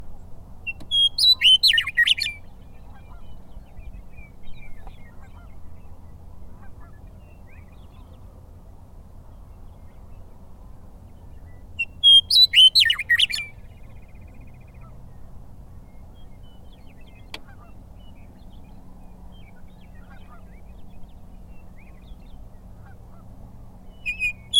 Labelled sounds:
Western Meadowlark (Sturnella neglecta)
- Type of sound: song
- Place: Valle de Oro National Wildlife Refuge, Bernalillo County, New Mexico, United States
- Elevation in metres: 1500
- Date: 2019-04-07 07:30